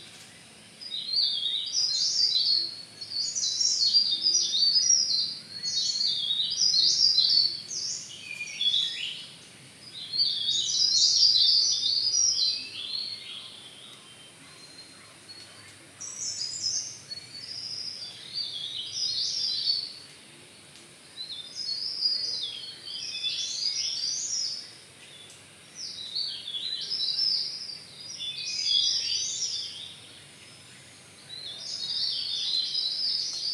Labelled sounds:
Mountain Leaf Warbler (Phylloscopus trivirgatus)
- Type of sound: song